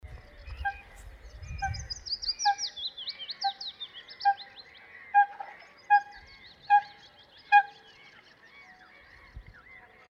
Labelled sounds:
Eurasian Coot (Fulica atra)
- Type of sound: call
- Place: Zarzecze, cieszyński, śląskie, Poland
- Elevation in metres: 260
- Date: 2016-04-17 07:00